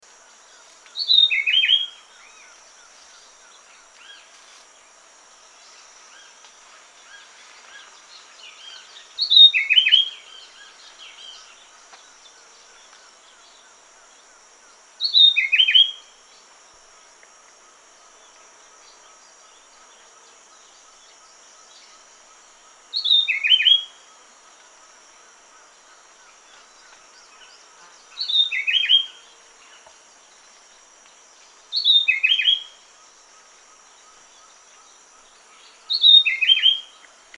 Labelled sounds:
White-breasted Wood Wren (Henicorhina leucosticta)
- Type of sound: song
- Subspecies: prostheleuca
- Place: south of Santa María Jacatepec, Oaxaca, Mexico
- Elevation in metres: 80
- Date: 2015-04-01 10:37
- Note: Probably same bird as XC351165